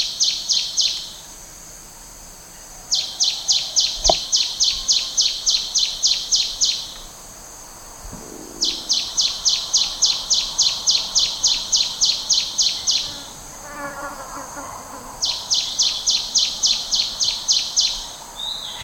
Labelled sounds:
Rufescent Prinia (Prinia rufescens)